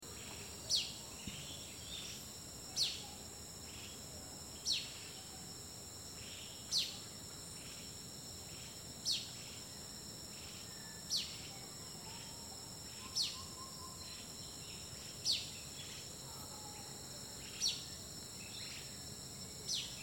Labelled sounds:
Lesser Green Leafbird (Chloropsis cyanopogon)
- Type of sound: call
- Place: Rainforest Discovery Center, Forest Trail, Sepilok, Sandakan, Sabah, Malaysia
- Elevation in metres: 20
- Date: 2014-06-20 10:00
- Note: Adult came with juvenile bird